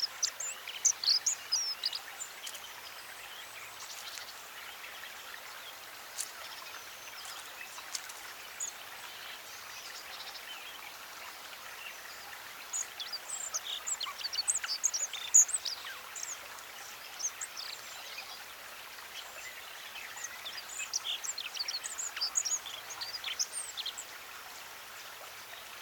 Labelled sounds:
Dunnock (Prunella modularis)
- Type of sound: subsong